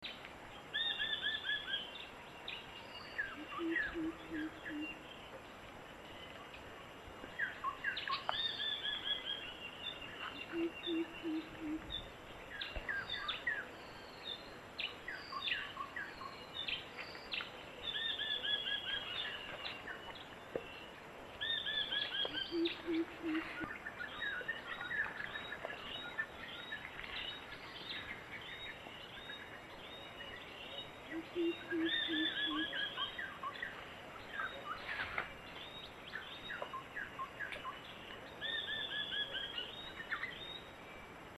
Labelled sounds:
Crimson-winged Woodpecker (Picus puniceus)
- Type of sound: call
- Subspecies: observandus
- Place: SAFE project, Sabah, Borneo, Malaysia
- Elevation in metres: 180
- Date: 2014-05-08 07:00